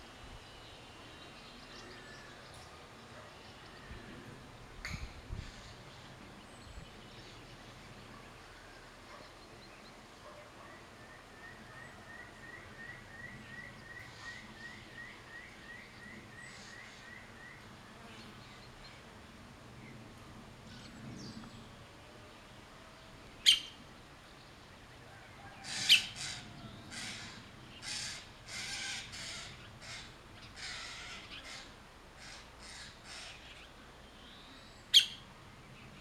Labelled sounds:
Syrian Woodpecker (Dendrocopos syriacus)
- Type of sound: call